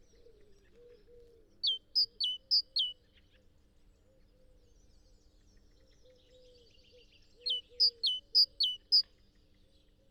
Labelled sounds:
Great Tit (Parus major)
- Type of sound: song